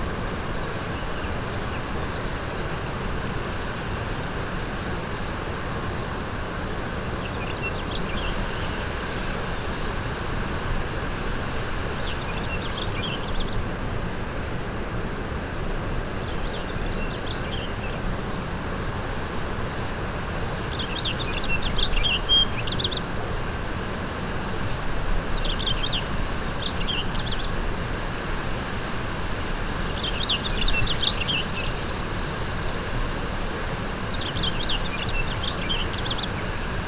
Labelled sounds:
Cassin's Finch (Haemorhous cassinii)
- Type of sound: song